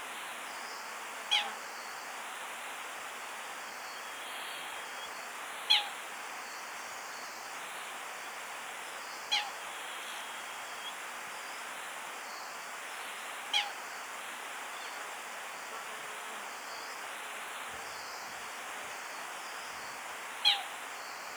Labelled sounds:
Kinglet Manakin (Machaeropterus regulus)
- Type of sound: song